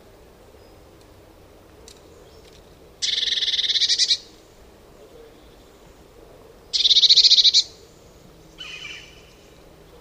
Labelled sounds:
Eurasian Blue Tit (Cyanistes caeruleus)
- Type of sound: call